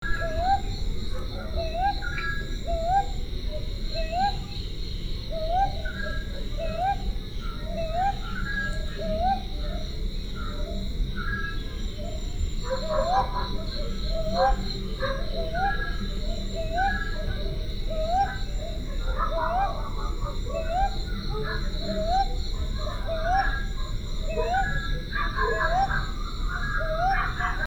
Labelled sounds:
Brown Hawk-Owl (Ninox scutulata)
- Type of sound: call
- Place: Pilerne, Goa, India
- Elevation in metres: 50
- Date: 2013-01-10 06:30